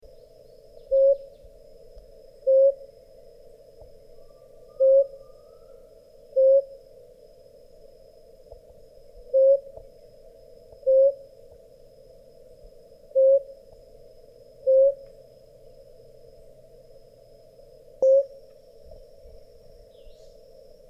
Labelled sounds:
Blue Ground Dove (Claravis pretiosa)
- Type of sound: song
- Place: Três Lagoas, Mato Grosso do Sul, Brazil
- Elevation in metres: 320
- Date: 2012-02-11 06:30
- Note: FNJV 29670 - Casa da Floresta